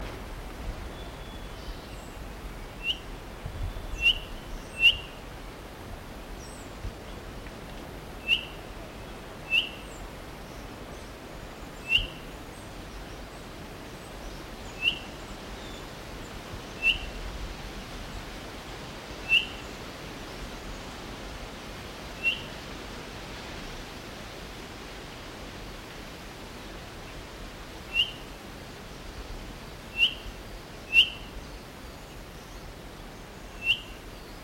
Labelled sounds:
Yellow-throated Whistler (Pachycephala macrorhyncha)
- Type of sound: call
- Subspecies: calliope
- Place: about 5-6 km from ID border, c. 4-5 km from the coast, East Timor
- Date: 2005-05-04
- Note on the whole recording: Previously published on AVoCet as AV4271. Certainty: not specifically indicated; recordist normally sees birds recorded and indicates if any question. ID determined by: 100%. GPS: Google Earth. Habitat: in semievergreen forest on limestone karst